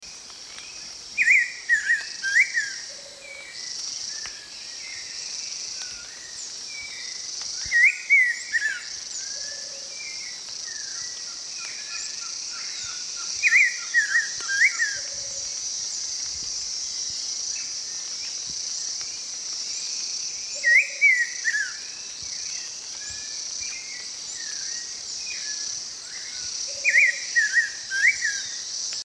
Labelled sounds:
Black-throated Grosbeak (Saltator fuliginosus)
- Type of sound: song
- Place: Juiz de Fora, Minas Gerais, Brazil
- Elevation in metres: 700
- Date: 2012-11-03 08:00